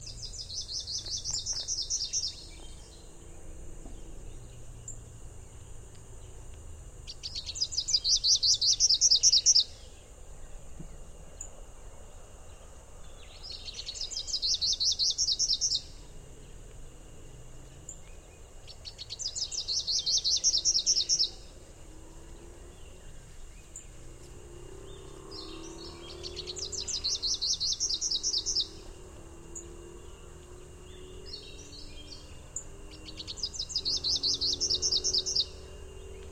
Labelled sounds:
Rufous-capped Warbler (Basileuterus rufifrons)
- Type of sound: song
- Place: Campo de Golf - Malinalco - Estado de México - México, Mexico
- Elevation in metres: 2100
- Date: 2016-05-29 09:30